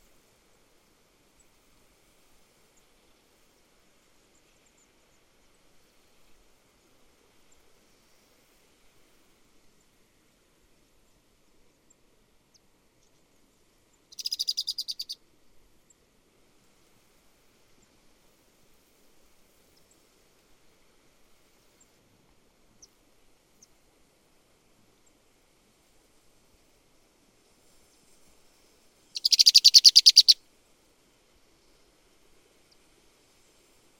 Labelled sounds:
White-throated Earthcreeper (Upucerthia albigula)
- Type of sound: song